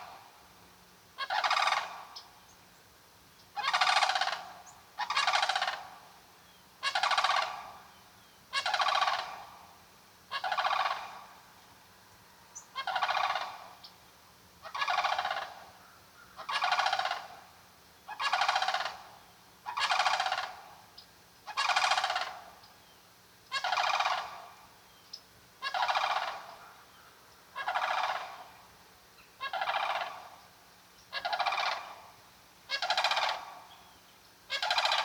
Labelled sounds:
Sandhill Crane (Antigone canadensis)
- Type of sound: call